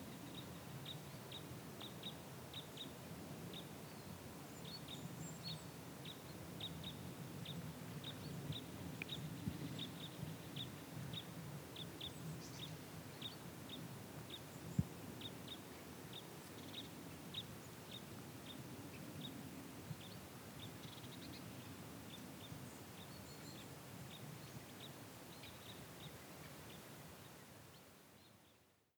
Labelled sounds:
Red Crossbill (Loxia curvirostra)